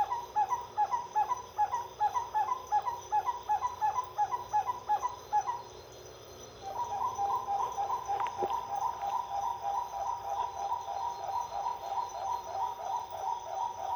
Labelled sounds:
Spot-winged Wood Quail (Odontophorus capueira)